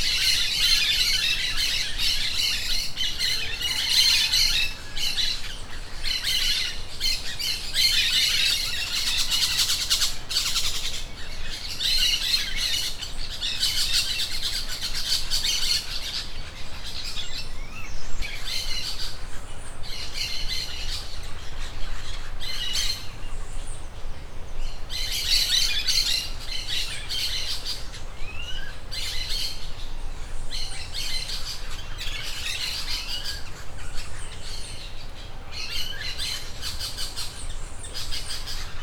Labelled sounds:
Orange-chinned Parakeet (Brotogeris jugularis)
- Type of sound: song